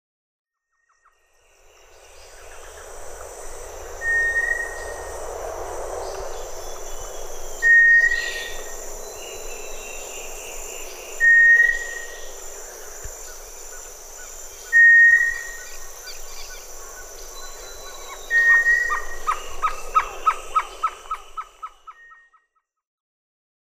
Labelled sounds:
Cinereous Tinamou (Crypturellus cinereus)
- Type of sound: song
- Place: Xapuri, Acre, Brazil
- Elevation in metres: 220
- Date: 2013-06-22 09:00